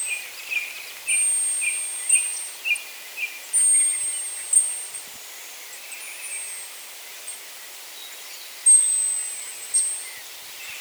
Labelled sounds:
Maroon-backed Accentor (Prunella immaculata)
- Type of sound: song